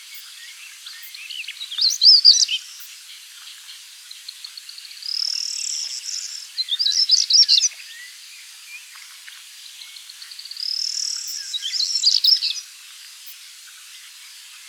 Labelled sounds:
European Stonechat (Saxicola rubicola)
- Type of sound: song
- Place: Montaud, Hérault, Occitanie, France
- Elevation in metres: 120
- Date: 2017-05-27 19:00